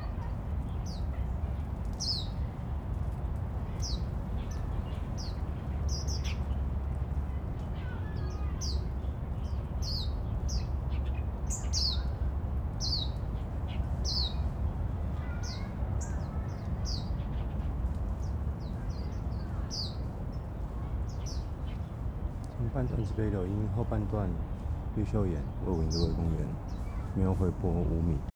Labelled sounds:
Arctic Warbler (Phylloscopus borealis)
- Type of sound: call